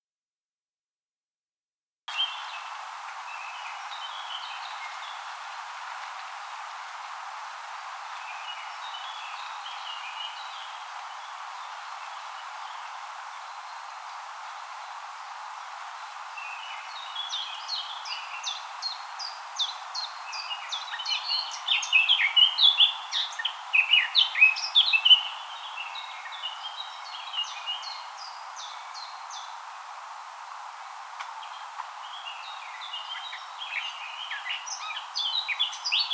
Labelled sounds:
Eurasian Blackcap (Sylvia atricapilla)
- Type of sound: song